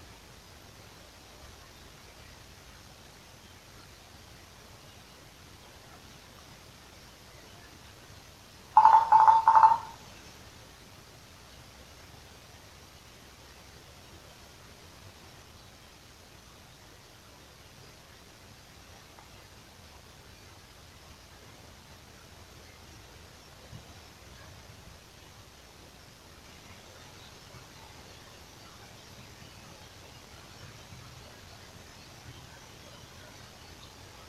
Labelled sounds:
Northern Raven (Corvus corax)